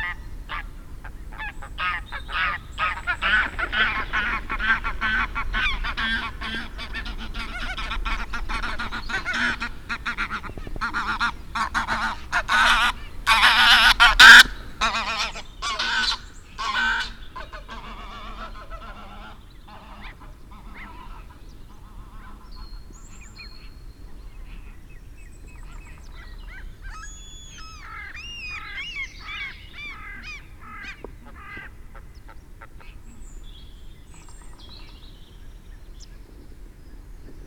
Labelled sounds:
Greylag Goose (Anser anser)